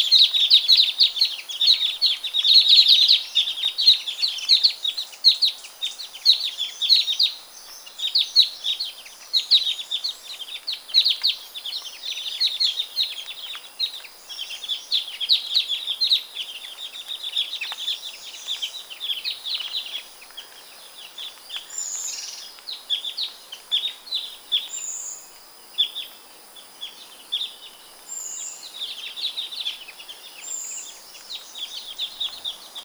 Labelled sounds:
Guadalcanal White-eye (Zosterops oblitus)
- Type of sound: call